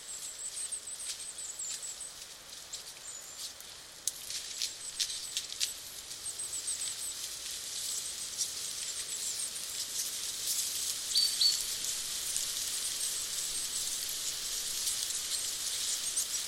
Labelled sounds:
Goldcrest (Regulus regulus)
- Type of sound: subsong